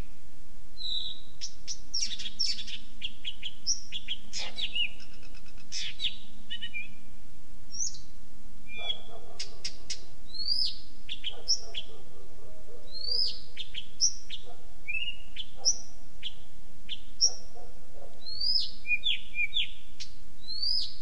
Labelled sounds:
Blyth's Reed Warbler (Acrocephalus dumetorum)
- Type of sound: song